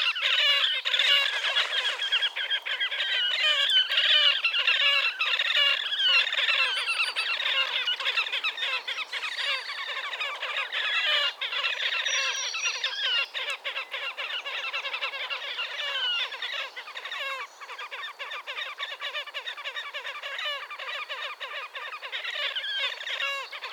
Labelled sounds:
Horned Grebe (Podiceps auritus)
- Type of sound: song